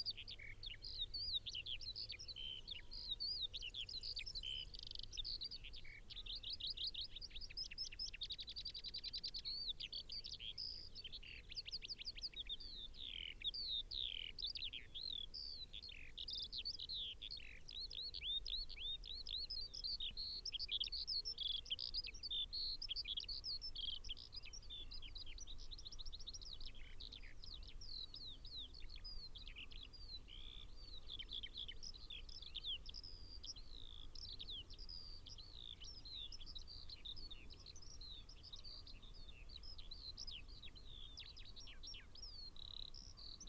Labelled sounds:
Eurasian Skylark (Alauda arvensis)
- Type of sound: song